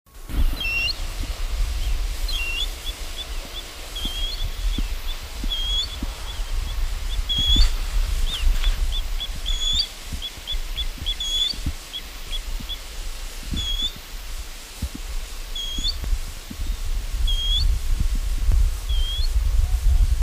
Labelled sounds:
Great Stone-curlew (Esacus recurvirostris)
- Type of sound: call
- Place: Mekong River, Amphoe Pakchom, Chang Wat Loei, Thailand
- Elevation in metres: 200
- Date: 2000-04-21 17:30
- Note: One calling from sandbank and flying around, having earlier flown in from the Lao shore. This recording originally made available on Jelle Scharringa's DVD compilation Bids of Tropical Asia